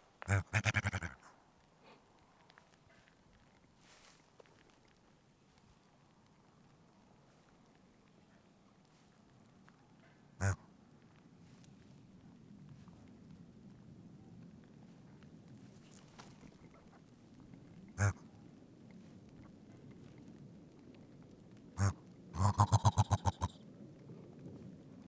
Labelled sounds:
Dusky Grouse (Dendragapus obscurus)
- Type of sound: call